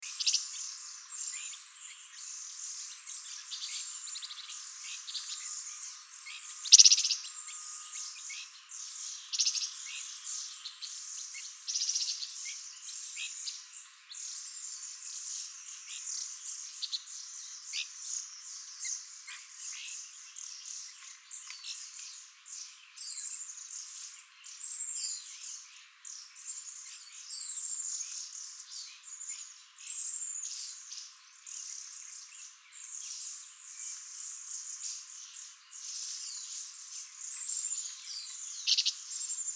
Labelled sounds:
Huet's Fulvetta (Alcippe hueti)
- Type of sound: alarm call
- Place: Yunyangshan, Chaling County, Zhuzhou, Hunan Province, China
- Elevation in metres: 170
- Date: 2014-05-06 07:30